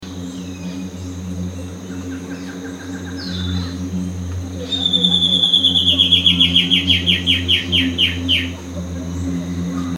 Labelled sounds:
White-bellied Antbird (Myrmeciza longipes)
- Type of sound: song
- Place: Laguna Tabacal, Colombia
- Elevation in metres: 1600
- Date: 2014-04-06 11:00